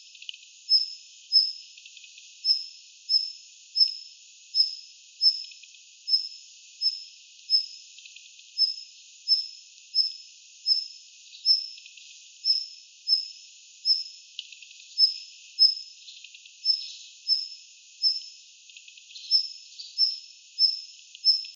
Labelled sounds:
Daurian Redstart (Phoenicurus auroreus)
- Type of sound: call